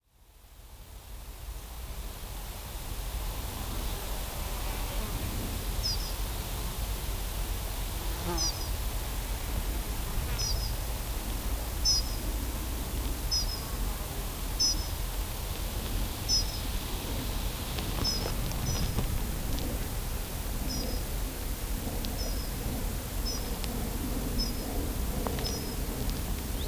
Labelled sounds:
Dunnock (Prunella modularis)
- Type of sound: call
- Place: Bonchurch Down (near Ventnor), Isle of Wight, England, United Kingdom
- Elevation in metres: 220
- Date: 2021-09-04 14:00